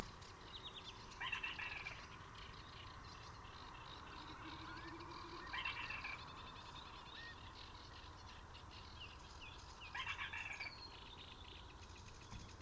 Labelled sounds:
Little Crake (Zapornia parva)
- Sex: female
- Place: Hammarlotten, Ekerö Municipality, Stockholms län, Sweden
- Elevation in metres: 0
- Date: 2020-05-18 23:00
- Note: Out of the total 15 minutes of recording this part was extracted because as low trafic-noice as possible. Only other modification was applying a high pass filer from 600Hz to further reduce noice